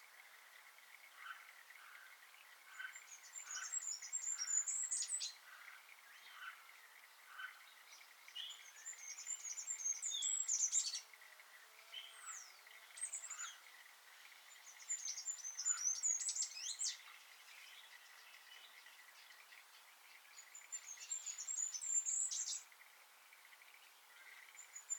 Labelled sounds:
Goldcrest (Regulus regulus)
- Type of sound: song